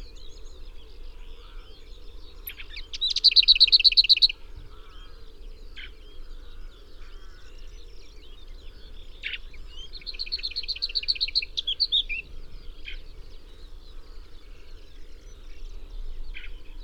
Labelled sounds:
Lesser Whitethroat (Curruca curruca)
- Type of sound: song